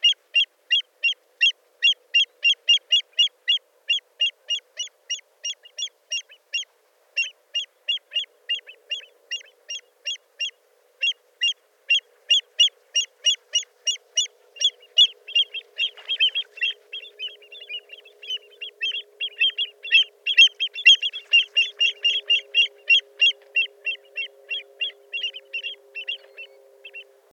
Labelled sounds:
American Avocet (Recurvirostra americana)
- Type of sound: call